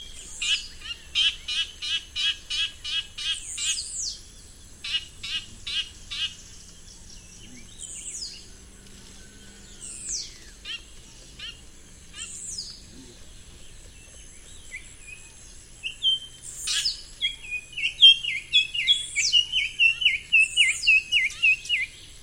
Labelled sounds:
Altamira Oriole (Icterus gularis)
- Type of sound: call, song
- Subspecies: mentalis
- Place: Mecayapan, Mecayapan, Veracruz, Mexico
- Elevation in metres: 320
- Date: 2017-06-27 08:30